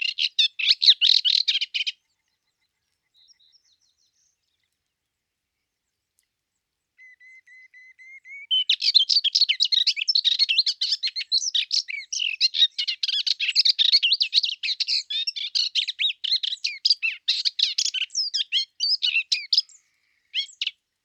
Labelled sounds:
Moustached Warbler (Acrocephalus melanopogon)
- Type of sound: song